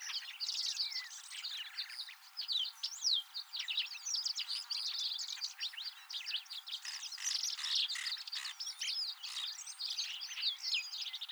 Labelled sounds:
Lark Sparrow (Chondestes grammacus)
- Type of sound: song